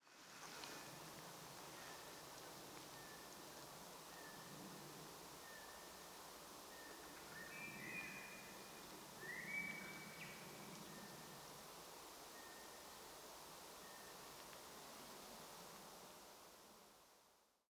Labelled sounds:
Eurasian Pygmy Owl (Glaucidium passerinum)
- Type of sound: song
- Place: Dresden, Saxony, Germany
- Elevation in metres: 260
- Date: 2024-02-23 17:57